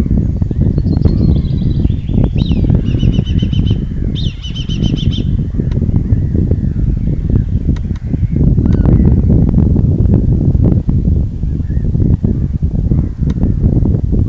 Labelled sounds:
Black Kite (Milvus migrans)
- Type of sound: flight call